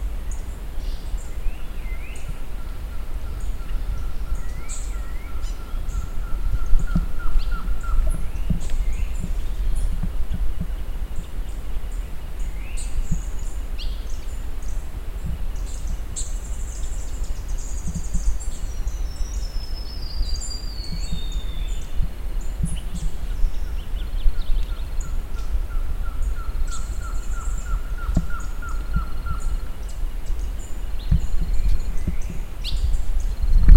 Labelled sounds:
Ultramarine Grosbeak (Cyanoloxia brissonii)
- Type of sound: call